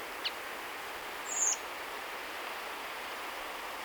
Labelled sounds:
Brambling (Fringilla montifringilla)
- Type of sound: call, flight call
- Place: Armorique Natural Regional Park (near Ouessant), Finistère, Bretagne, France
- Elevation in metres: 30
- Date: 2021-11-11 08:00